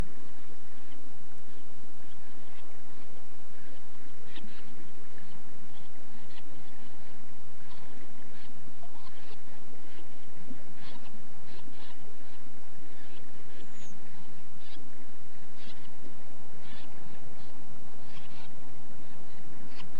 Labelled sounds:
Common Snipe (Gallinago gallinago)
- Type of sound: nocturnal flight call
- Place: Ballyvoge, Cork, County Cork, Ireland
- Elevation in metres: 50
- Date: 2021-10-21 02:00